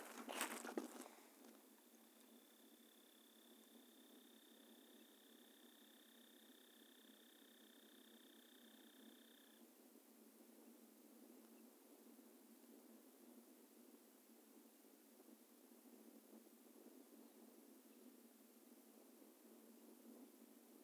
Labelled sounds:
Paramo Tapaculo (Scytalopus opacus)
- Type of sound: song
- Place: Cerro Páramo de Miraflores, Colombia
- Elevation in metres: 3400
- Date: 2024-03-01 07:30